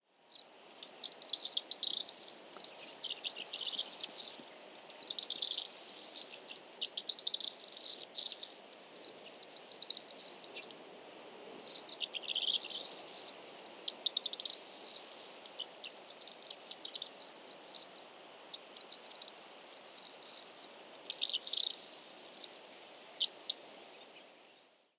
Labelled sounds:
Corn Bunting (Emberiza calandra)
- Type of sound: song
- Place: Noailles, Tarn, Occitanie, France
- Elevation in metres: 260
- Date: 2020-02-16 12:25
- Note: Plastic song. Min. 2 birds. High-pass filtered (1250Hz, 6dB)